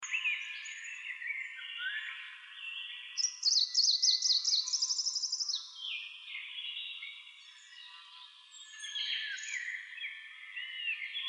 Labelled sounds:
Greenish Warbler (Phylloscopus trochiloides)
- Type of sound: song
- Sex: male
- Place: Kraskowo, Gmina Korsze (near Wygoda), Kętrzyn County, Warmian-Masurian Voivodeship, Poland
- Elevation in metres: 140
- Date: 2012-06-07 15:30
- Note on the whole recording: Light hiss reduction was used